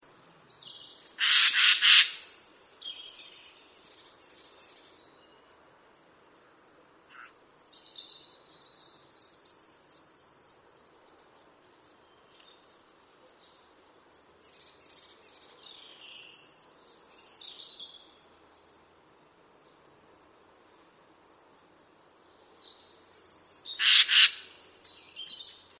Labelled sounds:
Eurasian Jay (Garrulus glandarius)
- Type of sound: call, flight call
- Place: Torrent del Castell, PN.Montserrat, Spain
- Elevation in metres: 440
- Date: 2017-04-01 10:30